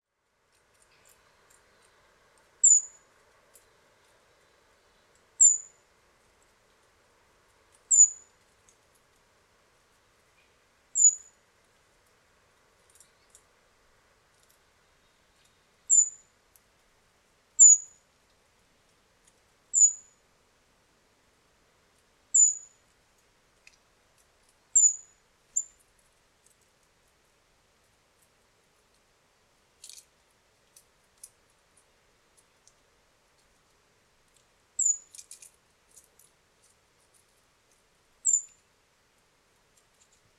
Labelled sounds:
Eurasian Treecreeper (Certhia familiaris)
- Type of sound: call
- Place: Norum, Robertsfors Ö, Robertsfors Municipality, Västerbottens län, Sweden
- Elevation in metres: 0
- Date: 2023-10-17 14:00